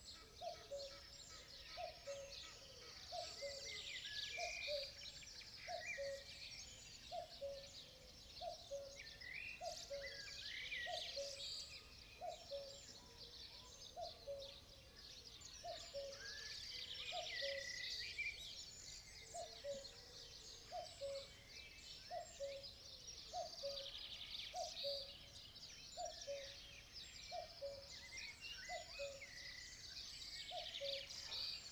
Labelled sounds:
Common Cuckoo (Cuculus canorus)
- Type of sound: song
- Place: Arrondissement Mechelen (near Bornem), Antwerpen, Vlaams Gewest, Belgium
- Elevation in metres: 10
- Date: 2023-05-07 06:00
- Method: in the hand
- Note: Singing at dawn, lots of birds singing in the background